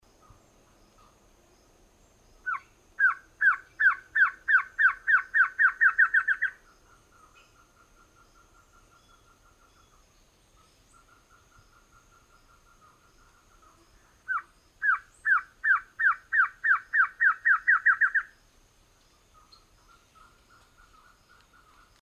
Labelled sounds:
Glossy Antshrike (Sakesphorus luctuosus)
- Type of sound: song
- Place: Tapirapéaquiri National Park - Marabá - Pará - Braíl, Brazil
- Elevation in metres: 180
- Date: 2017-05-13 12:00